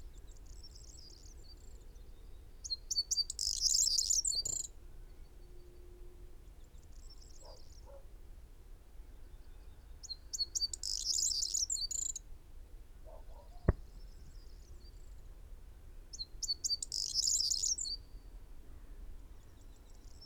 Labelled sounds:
Corn Bunting (Emberiza calandra)
- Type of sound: song